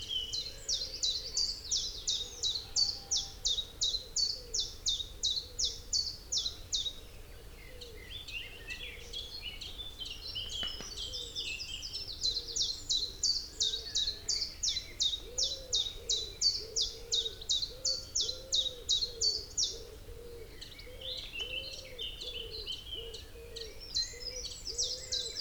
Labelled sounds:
Common Chiffchaff (Phylloscopus collybita)
- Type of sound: song